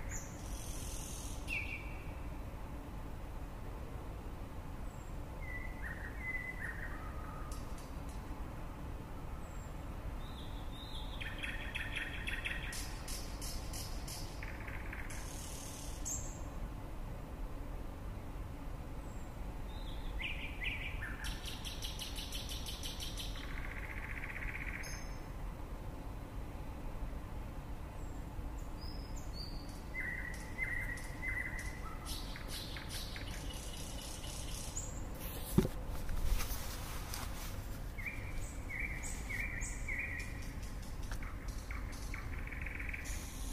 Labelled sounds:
Thrush Nightingale (Luscinia luscinia)
- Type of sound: song